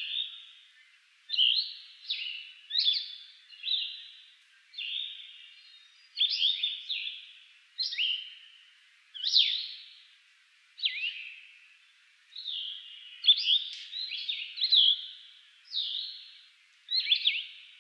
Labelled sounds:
Cassin's Vireo (Vireo cassinii)
- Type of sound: song